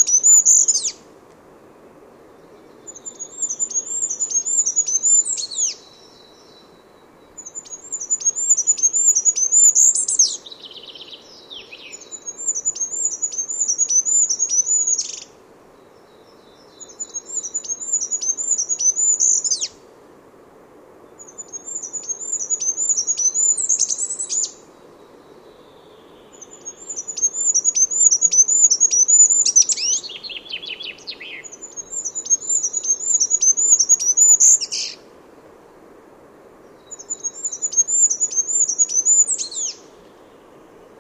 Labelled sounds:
Goldcrest (Regulus regulus)
- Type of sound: song